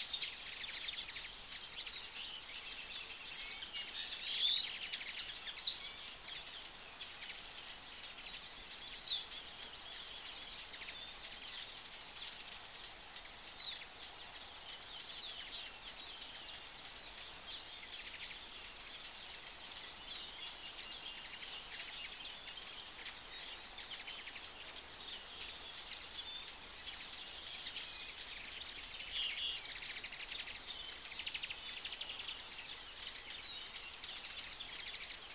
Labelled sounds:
Common Linnet (Linaria cannabina)